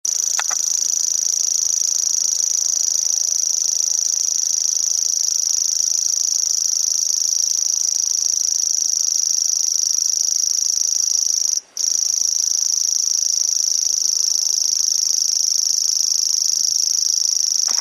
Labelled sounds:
Common Grasshopper Warbler (Locustella naevia)
- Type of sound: song
- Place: Holmaas, Lindaas, Hordaland, Norway
- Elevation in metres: 50
- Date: 2011-05-18 00:01